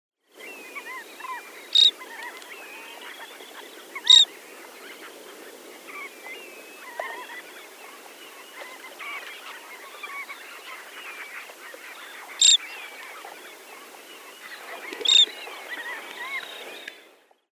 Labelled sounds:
Greater Crested Tern (Thalasseus bergii)
- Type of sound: flight call
- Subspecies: velox
- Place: Barr al Hikman, Oman
- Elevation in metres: 0
- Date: 2012-11-16 08:15
- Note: Squeeking calls